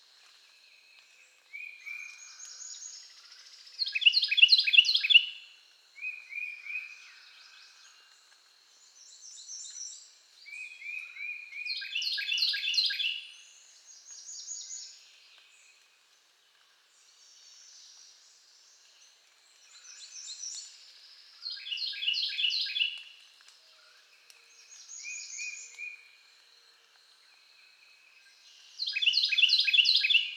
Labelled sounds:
Carolina Wren (Thryothorus ludovicianus)
- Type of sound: song